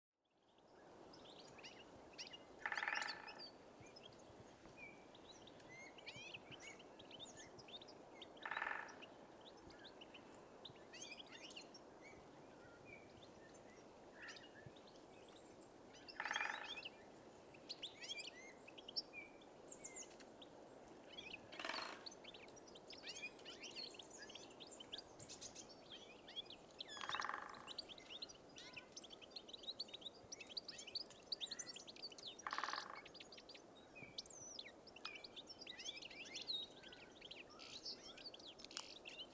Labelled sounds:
European Goldfinch (Carduelis carduelis)
- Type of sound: song
- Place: Helgøya, Ringsaker, Hedmark, Norway
- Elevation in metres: 280
- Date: 2019-03-11 13:52